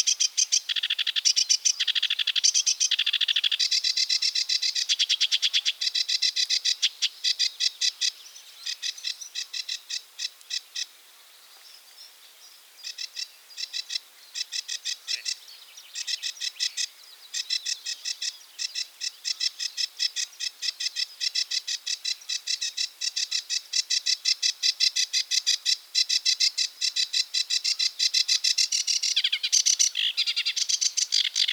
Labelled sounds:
Sedge Warbler (Acrocephalus schoenobaenus)